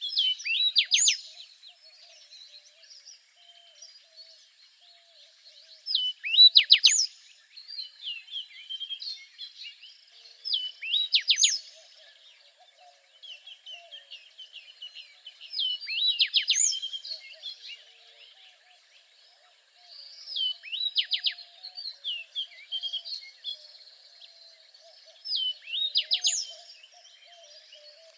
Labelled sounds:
Happy Wren (Pheugopedius felix)
- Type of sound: song